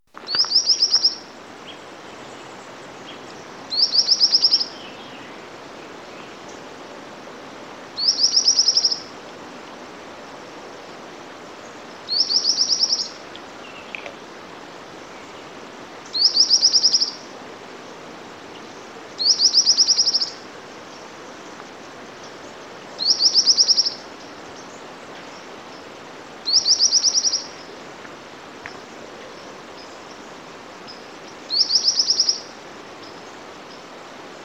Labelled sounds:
White-lored Tyrannulet (Ornithion inerme)
- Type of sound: song
- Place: Puerto Minero, Cordillera del Condor, Zamora-Chinchipe, Ecuador
- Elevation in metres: 1180
- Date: 2011-08-12 10:30
- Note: After playback. Much shorter intervalls than before playback. Rather high altitude